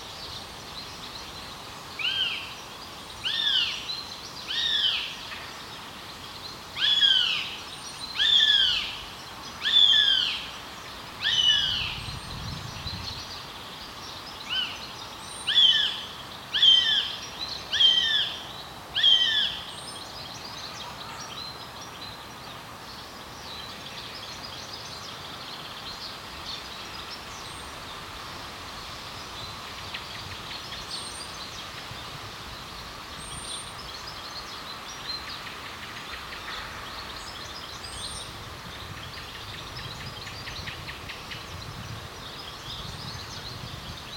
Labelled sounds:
Northern Goshawk (Accipiter gentilis)